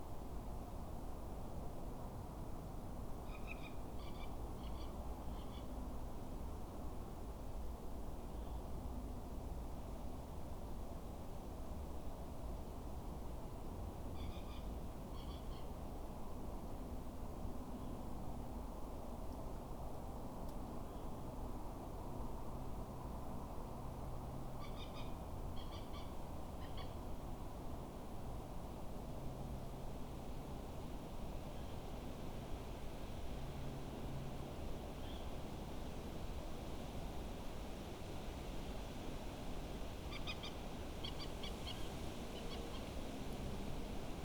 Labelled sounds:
Common Moorhen (Gallinula chloropus)
- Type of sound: nocturnal flight call
- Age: adult
- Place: Great Britain (near Huddersfield), West Yorkshire, England, United Kingdom
- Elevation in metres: 150
- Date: 2022-05-25 01:14